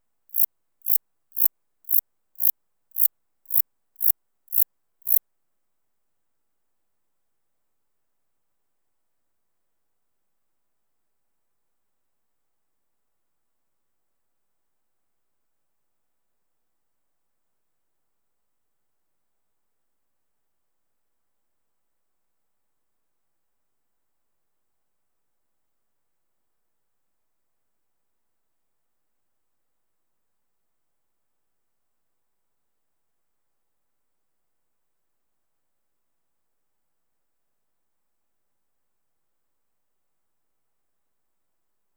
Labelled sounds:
Basque Bush-cricket (Zeuneriana abbreviata)
- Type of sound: calling song